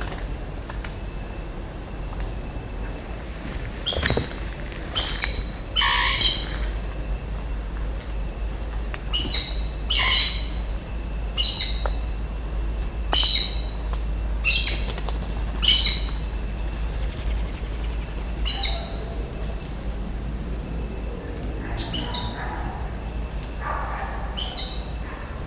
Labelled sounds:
Chestnut-eared Aracari (Pteroglossus castanotis)
- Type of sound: call